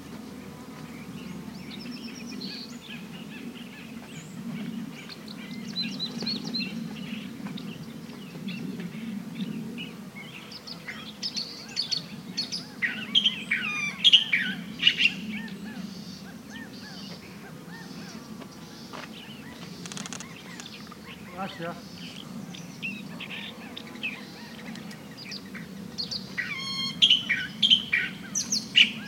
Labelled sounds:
California Thrasher (Toxostoma redivivum)
- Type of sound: song